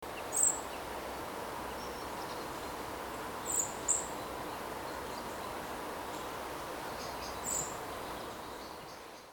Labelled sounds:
Common Blackbird (Turdus merula)
- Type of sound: call, trill calls in flight
- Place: Woking, Surrey, England, United Kingdom